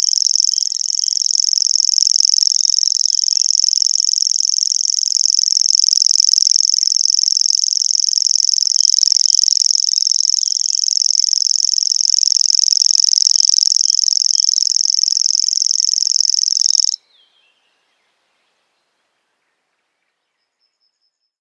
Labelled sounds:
Common Grasshopper Warbler (Locustella naevia)
- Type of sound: song